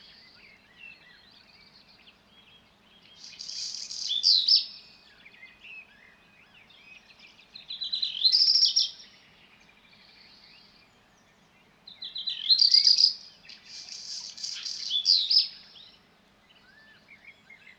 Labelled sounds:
Black Redstart (Phoenicurus ochruros)
- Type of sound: song